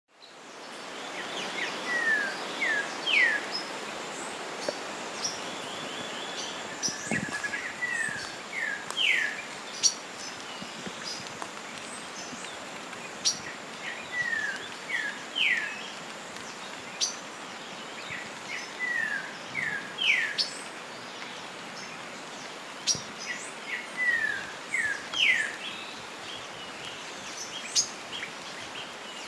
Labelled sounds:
Blue-grey Saltator (Saltator coerulescens)
- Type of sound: song
- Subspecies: azarae
- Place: Parque Nacional Podocarpus, Bombuscaro, Zamora Chinchipe, Ecuador
- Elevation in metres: 1000
- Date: 2003-11-19 07:00